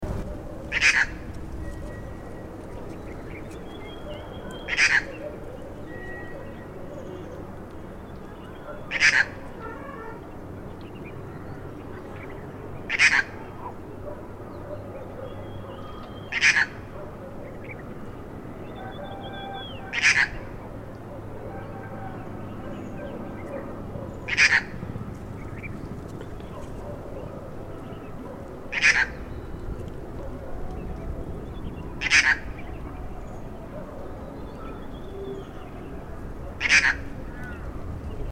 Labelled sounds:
Grey Treepie (Dendrocitta formosae)
- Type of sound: call
- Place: Nainital Manora Village, India
- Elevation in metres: 1750
- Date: 2016-03-11 17:00